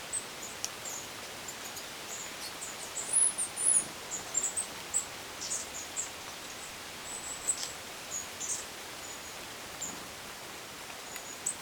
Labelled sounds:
Long-tailed Tit (Aegithalos caudatus)
- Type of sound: call